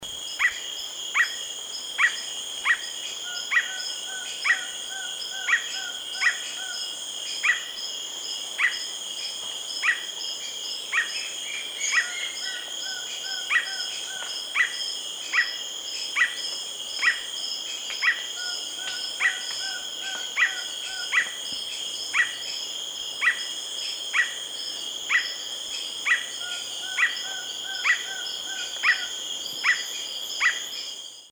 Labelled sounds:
Spot-backed Antwren (Herpsilochmus dorsimaculatus)
- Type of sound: call
- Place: São Gabriel da Cachoeira, Amazonas, Brazil
- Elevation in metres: 70
- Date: 1998-12-21 17:18
- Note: Left bank of rio Negro. Terra firme forest edge. Pair